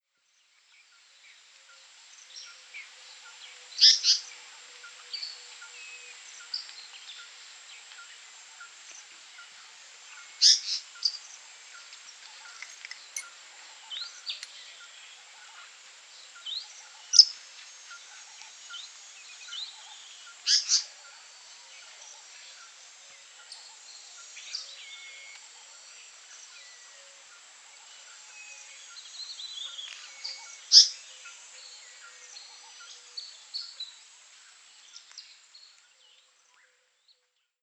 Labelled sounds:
Red-bellied Paradise Flycatcher (Terpsiphone rufiventer)
- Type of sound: alarm call
- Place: Kombo East, West Coast Regiong, Gambia
- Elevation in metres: 10
- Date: 2018-10-20 13:47